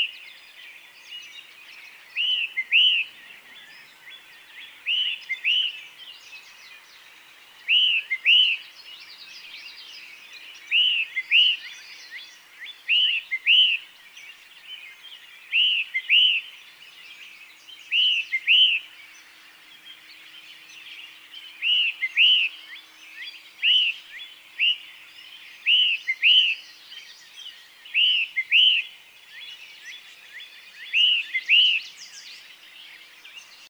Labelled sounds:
Tufted Titmouse (Baeolophus bicolor)
- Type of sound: song